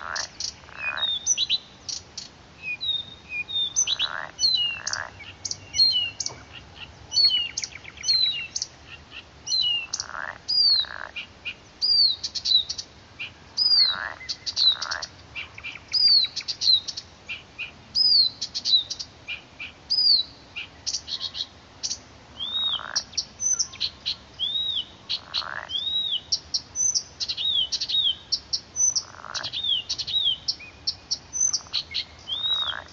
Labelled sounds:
Blyth's Reed Warbler (Acrocephalus dumetorum)
- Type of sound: song